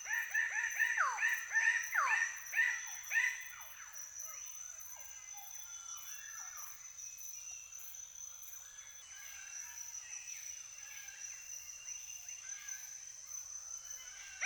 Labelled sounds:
Red Bird-of-paradise (Paradisaea rubra)
- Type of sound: song